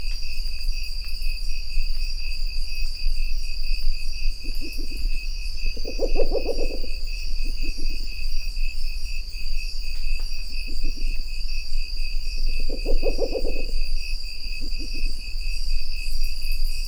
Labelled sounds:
Tawny-browed Owl (Pulsatrix koeniswaldiana)
- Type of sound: duet
- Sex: female, male
- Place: El Alcázar, Misiones, Libertador General San Martín Department, Misiones, Misiones Province, Argentina
- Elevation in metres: 220
- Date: 2022-01-10 00:05